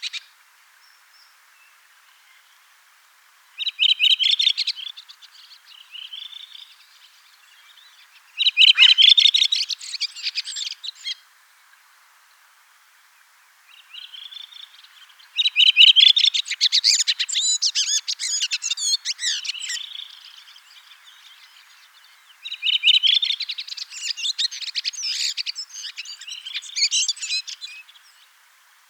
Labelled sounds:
Redwing (Turdus iliacus)
- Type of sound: song